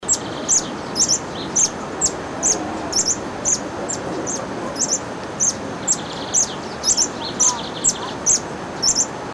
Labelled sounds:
Planalto Hermit (Phaethornis pretrei)
- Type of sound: song
- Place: Joanópolis, SP, Brazil
- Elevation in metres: 930